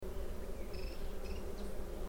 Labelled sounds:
Eared Pygmy Tyrant (Myiornis auricularis)
- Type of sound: song
- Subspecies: auricularis
- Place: Forestal Belga (Cruce Caballero), San Pedro, Misiones, Argentina
- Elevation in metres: 420
- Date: 2019-10-17 10:00